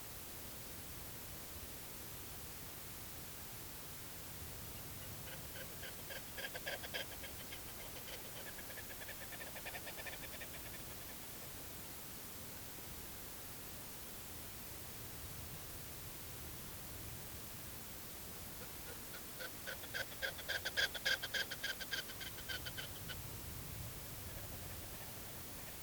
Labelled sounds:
Magellanic Snipe (Gallinago magellanica)